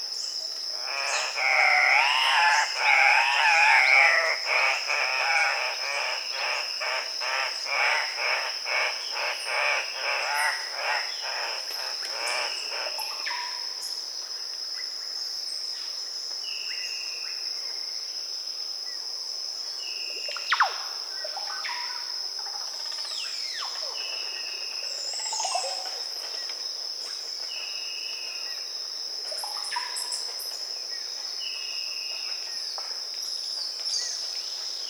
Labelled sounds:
Andean Cock-of-the-rock (Rupicola peruvianus)
- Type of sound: song
- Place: Reserva Natural La Isla Escondida, Orito, Putumayo, Colombia
- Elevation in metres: 850
- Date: 2018-12-28 08:00